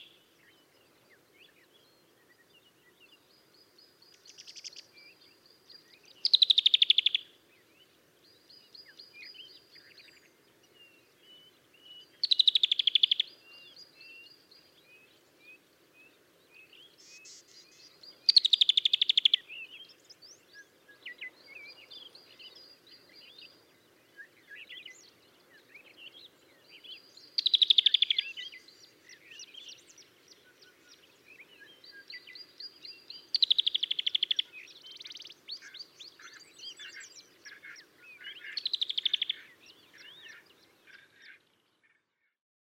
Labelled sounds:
Karoo Lark (Calendulauda albescens)
- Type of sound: call